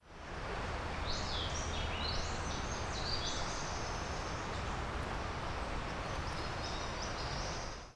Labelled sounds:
Mountain Thornbill (Acanthiza katherina)
- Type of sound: song
- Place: Upper Barron, Tablelands Regional, Queensland, Australia
- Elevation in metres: 950
- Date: 2017-07-30 07:15
- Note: Used high pass filter. I think the clear song is Mountain Thornbill. Calls in the background no idea; advice is welcome